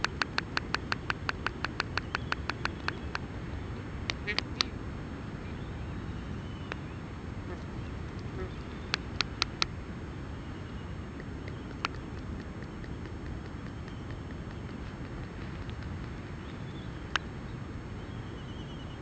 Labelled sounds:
Black-footed Albatross (Phoebastria nigripes)
- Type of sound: call
- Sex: female, male
- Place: Sand Island, Midway Atoll, United States
- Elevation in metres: 0
- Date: 1997-12-25
- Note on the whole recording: Black-footed albatross ... unfiltered ... parabolic ... pair of black-footed ... calls and bill clapperings